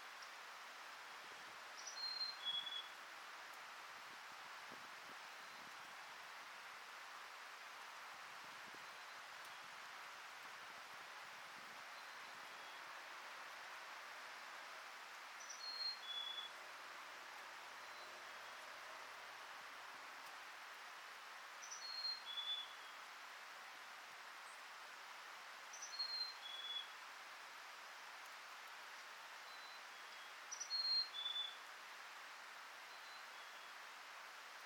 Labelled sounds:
Black-capped Chickadee (Poecile atricapillus)
- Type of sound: song